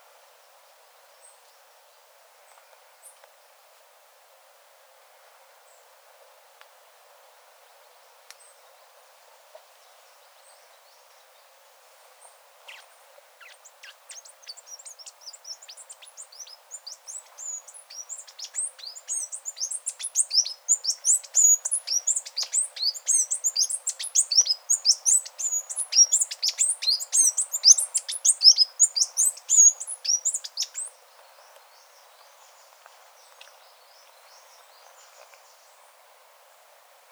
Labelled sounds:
Rufous-browed Hemispingus (Poospiza rufosuperciliaris)